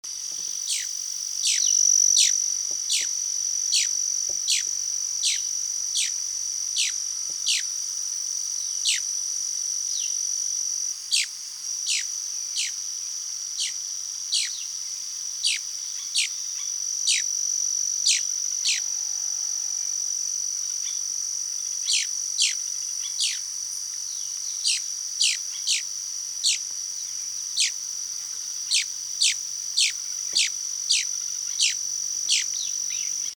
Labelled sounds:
Dusky-tailed Antbird (Drymophila malura)
- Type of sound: st3 trill
- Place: Arujá, São Paulo, Brazil
- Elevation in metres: 850
- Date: 2002-02-23 08:03
- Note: secondary growth